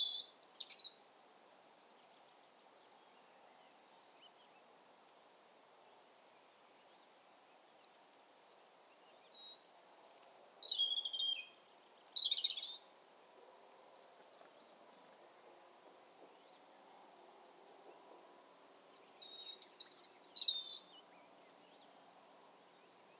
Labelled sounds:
European Robin (Erithacus rubecula)
- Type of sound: song